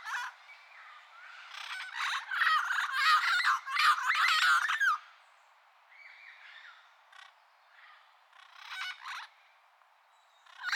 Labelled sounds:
Yellow-headed Amazon (Amazona oratrix)
- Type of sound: call